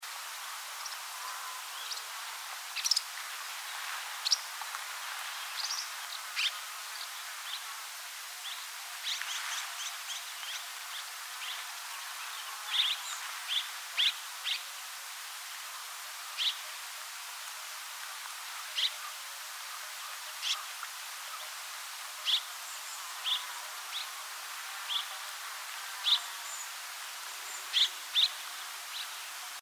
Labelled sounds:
Red-rumped Swallow (Cecropis daurica)
- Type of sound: flight call
- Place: Cerro de Hierro, Sevilla, Andalucía, Spain
- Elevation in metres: 700
- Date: 2023-07-10 08:00